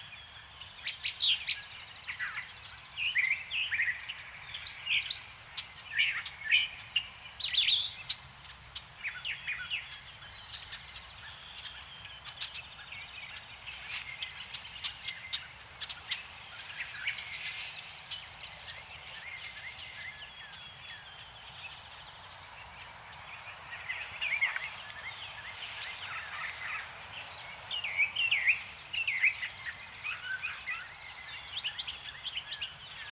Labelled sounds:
Brown Thrasher (Toxostoma rufum)
- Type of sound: song